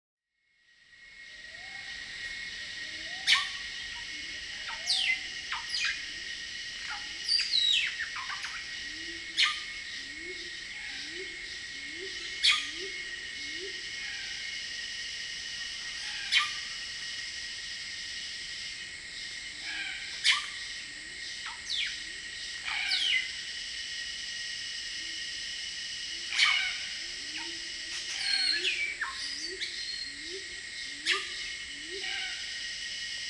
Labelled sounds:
Tooth-billed Bowerbird (Scenopoeetes dentirostris)
- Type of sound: call, imitation, song
- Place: Tully Falls National Park, Queensland, Australia
- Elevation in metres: 900
- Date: 2020-01-19 09:00
- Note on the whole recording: Mimicry of Eastern Whipbird (Psophodes olivaceus) & Bower's Shrikethrush (Colluricincla boweri)